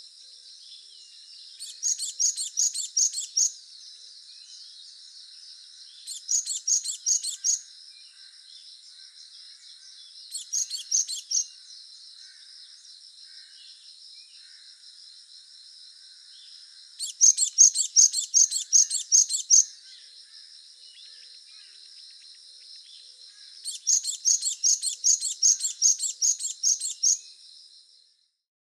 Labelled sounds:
Japanese Tit (Parus minor)
- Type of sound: song